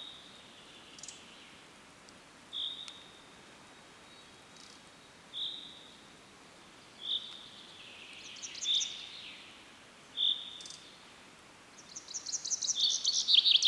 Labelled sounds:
Common Chaffinch (Fringilla coelebs)
- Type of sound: song